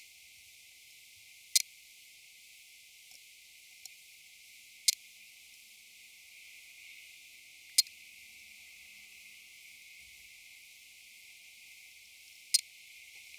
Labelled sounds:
Speckled Bush-cricket (Leptophyes punctatissima)
- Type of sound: calling song
- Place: Khalkidhiki, Cholomon-Geb. Passhöhe d.Strasse, Greece
- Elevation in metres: 950
- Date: 1979-08-22